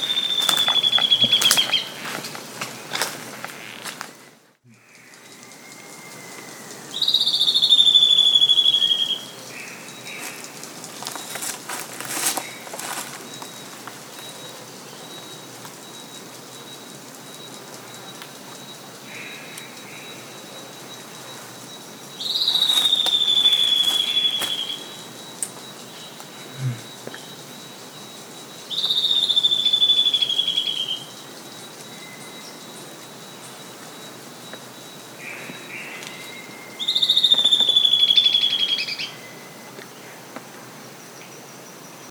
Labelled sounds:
Rufous-breasted Leaftosser (Sclerurus scansor)
- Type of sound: song